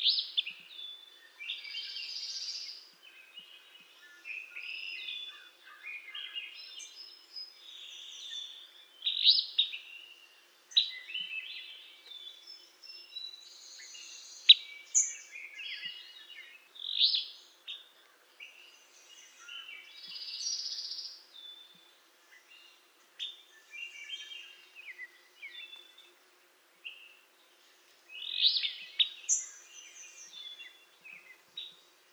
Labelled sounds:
Alder Flycatcher (Empidonax alnorum)